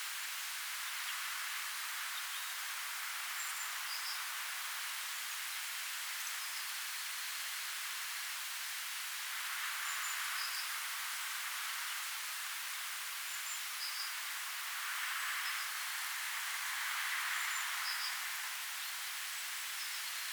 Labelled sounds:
Eurasian Blue Tit (Cyanistes caeruleus)
- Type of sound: song